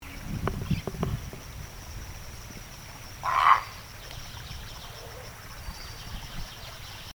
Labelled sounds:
Snowy Egret (Egretta thula)
- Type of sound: call
- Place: Colibri Trail, Rio Ayampe Reserve, Manabí Province, Ecuador
- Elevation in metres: 30
- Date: 2017-12-04 17:00
- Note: Flushed from a riverbed and flying past me, about 20ft away